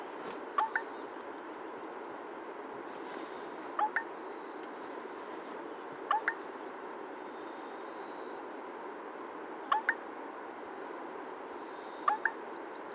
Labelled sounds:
Northern Raven (Corvus corax)
- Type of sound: call, hickup
- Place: Kautokeino, Finnmark, Norway
- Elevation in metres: 320
- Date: 2015-06-20 01:00